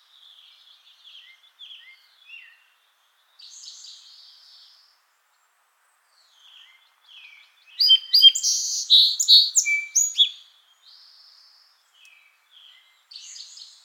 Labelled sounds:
Song Sparrow (Melospiza melodia)
- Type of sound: song